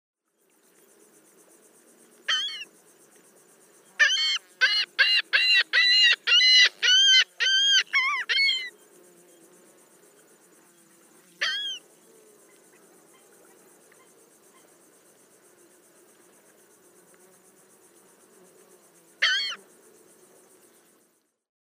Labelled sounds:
Laughing Gull (Leucophaeus atricilla)
- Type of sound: call
- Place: Biolab Road, Canaveral National Seashore, Brevard County, Florida, United States
- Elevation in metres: 0
- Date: 2013-07-12 10:13
- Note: called from shore